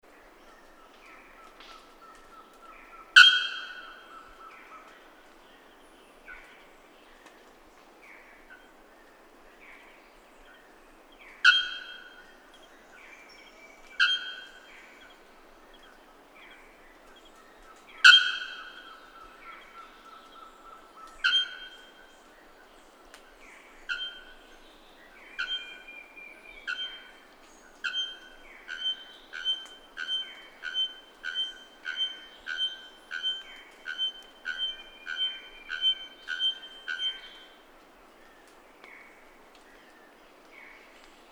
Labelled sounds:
Bare-throated Bellbird (Procnias nudicollis)
- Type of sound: canto
- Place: Tecnotruta - Santa Marta, Ibitirama-ES, Espírito Santo, Brazil
- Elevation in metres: 1100
- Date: 2016-09-27 08:25
- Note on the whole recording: remarks:Macho adulto; habitat:Mata Atlântica; recorder:Sony PCM-M10; microphone:Sennheiser ME-066; volume setting:3.; weather:Nublado